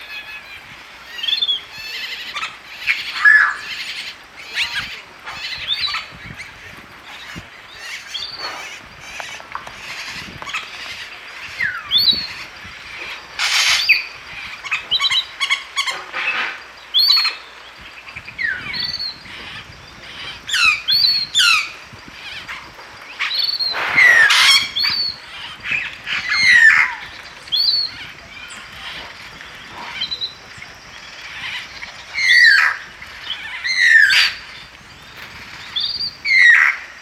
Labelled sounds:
Yellow-rumped Cacique (Cacicus cela)
- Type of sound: call